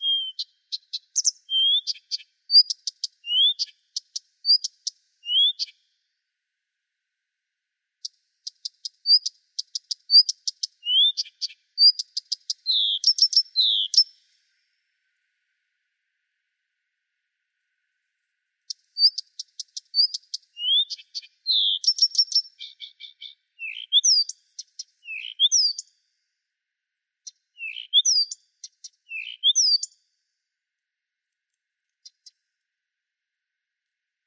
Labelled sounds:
Blyth's Reed Warbler (Acrocephalus dumetorum)
- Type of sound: song